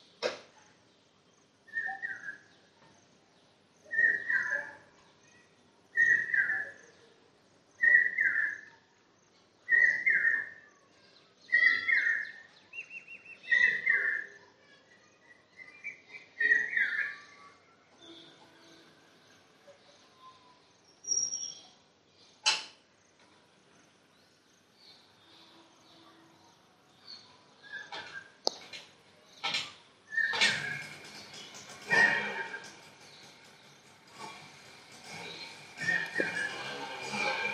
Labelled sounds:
Common Hawk-Cuckoo (Hierococcyx varius)